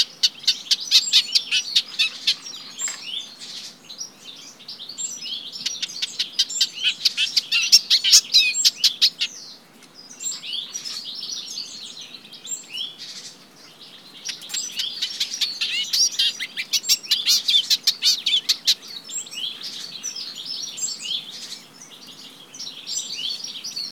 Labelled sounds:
Western Olivaceous Warbler (Iduna opaca)